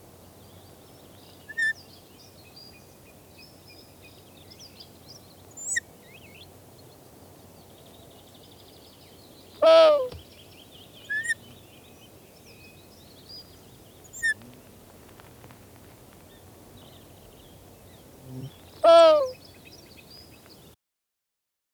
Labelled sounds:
Long-eared Owl (Asio otus)
- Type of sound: call